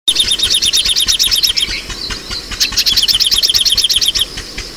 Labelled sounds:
Marshall's Iora (Aegithina nigrolutea)
- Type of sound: call
- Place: saldi pond, India
- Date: 2011-04-27